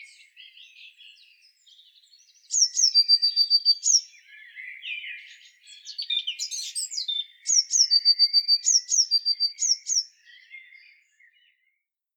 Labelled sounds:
Eurasian Blue Tit (Cyanistes caeruleus)
- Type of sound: song